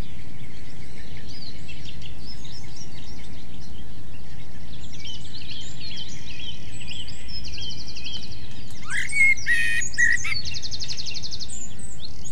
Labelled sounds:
Common Blackbird (Turdus merula)
- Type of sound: song